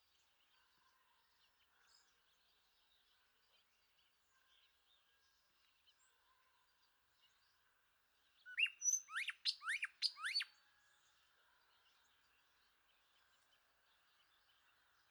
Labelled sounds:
Blue Mockingbird (Melanotis caerulescens)
- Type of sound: song